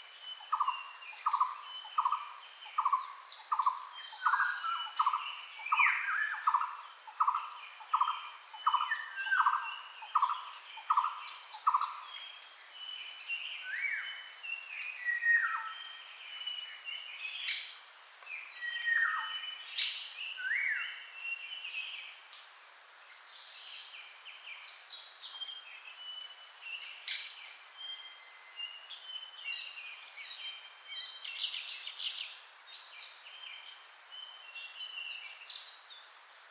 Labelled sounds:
Slender-billed Oriole (Oriolus tenuirostris)
- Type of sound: song